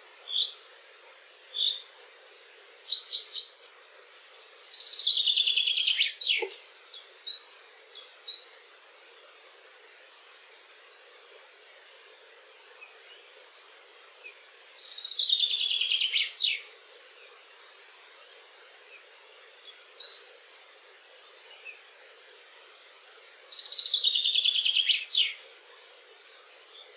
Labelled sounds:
Common Chaffinch (Fringilla coelebs)